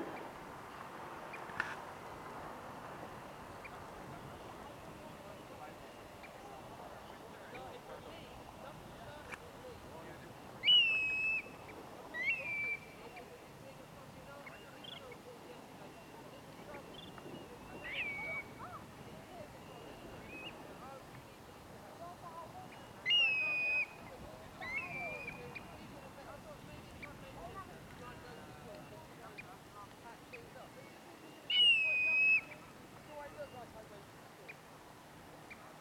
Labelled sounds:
Grey Plover (Pluvialis squatarola)
- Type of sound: call